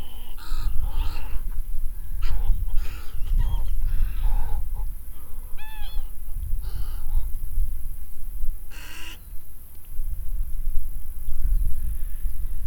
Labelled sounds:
Snowy Egret (Egretta thula)
- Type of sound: call